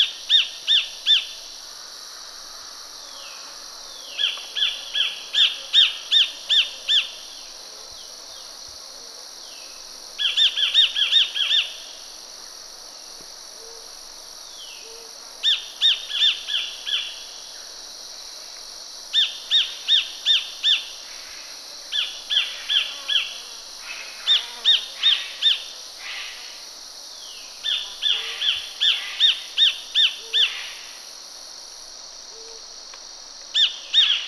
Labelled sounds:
Sacred Kingfisher (Todiramphus sanctus)
- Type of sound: song